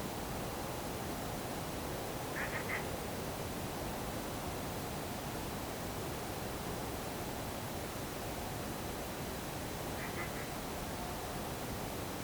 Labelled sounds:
Mallard (Anas platyrhynchos)
- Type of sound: nocturnal flight call